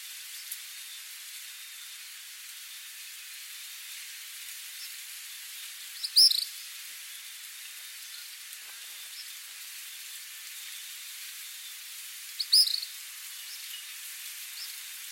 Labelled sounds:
Grey Kingbird (Tyrannus dominicensis)
- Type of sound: song